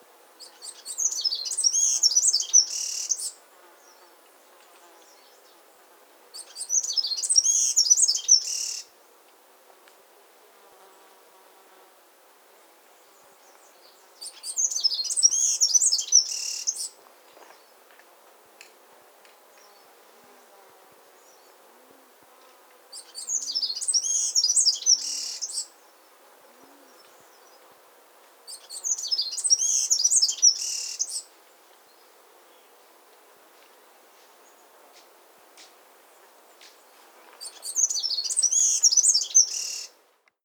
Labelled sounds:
Mountain Wren (Troglodytes solstitialis)
- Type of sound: song
- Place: Sabana Rubia, Perijá, mpio. Manaure, depto. Cesar, Colombia
- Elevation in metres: 2900
- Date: 2018-12-10 09:30